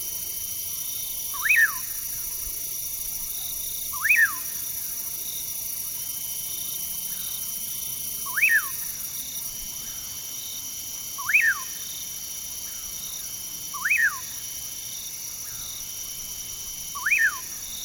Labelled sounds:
Pauraque (Nyctidromus albicollis)
- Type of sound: song